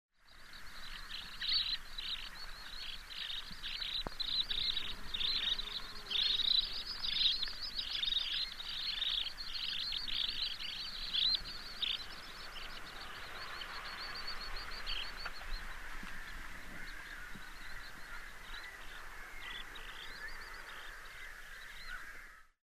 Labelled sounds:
Temminck's Stint (Calidris temminckii)
- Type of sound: call
- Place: Korghalzyn, Kazakhstan
- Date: 2023-05-28 16:00